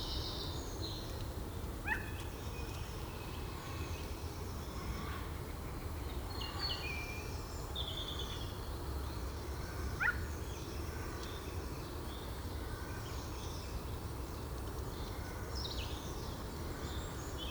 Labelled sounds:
Lady Amherst's Pheasant (Chrysolophus amherstiae)
- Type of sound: call